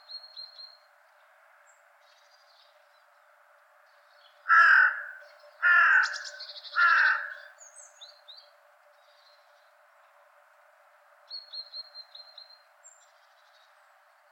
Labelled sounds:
Carrion Crow (Corvus corone)
- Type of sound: call